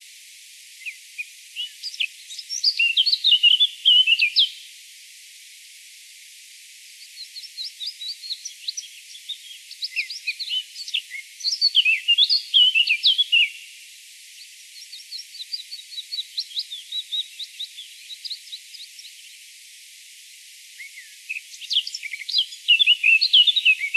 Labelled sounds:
Eurasian Blackcap (Sylvia atricapilla)
- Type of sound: song
- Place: Augsburg, Siebentischwald, east Siebenbrunner Quellflur, Germany
- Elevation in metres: 500
- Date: 2013-08-02 08:00